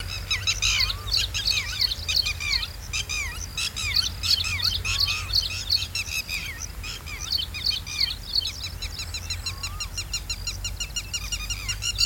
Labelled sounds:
Red-wattled Lapwing (Vanellus indicus)
- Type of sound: alarm call, call, flight call
- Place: Kadapa, Andhra Pradesh, India
- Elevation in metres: 150
- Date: 2019-06-03 07:30